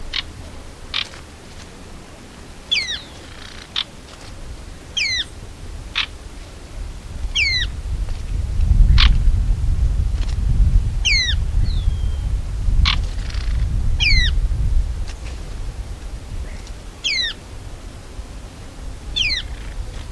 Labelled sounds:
Stripe-breasted Spinetail (Synallaxis cinnamomea)
- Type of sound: song
- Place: Ocaña, Agua de la Virgen, Cerro de la virgen, Norte de Santander, Colombia
- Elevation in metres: 1600
- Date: 2005-07-29 8:33